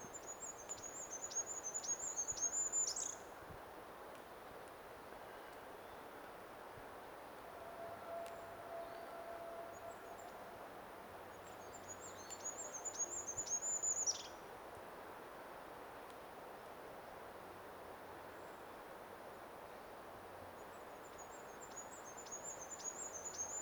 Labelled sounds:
Goldcrest (Regulus regulus)